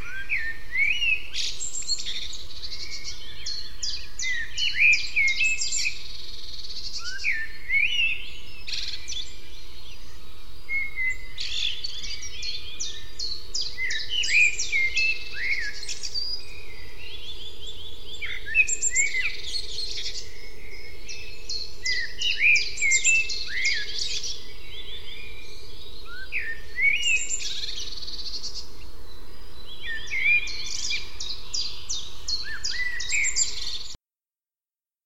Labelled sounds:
Common Blackbird (Turdus merula)